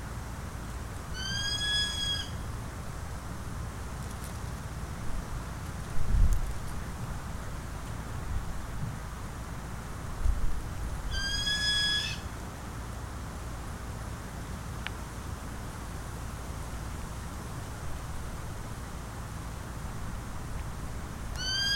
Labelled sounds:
Buffy Fish Owl (Ketupa ketupu)
- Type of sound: call